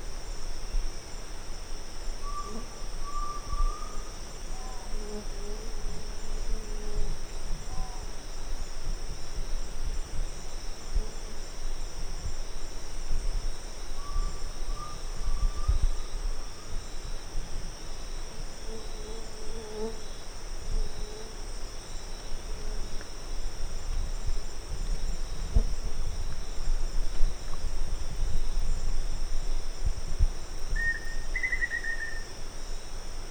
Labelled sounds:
Black-faced Antthrush (Formicarius analis)
- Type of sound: song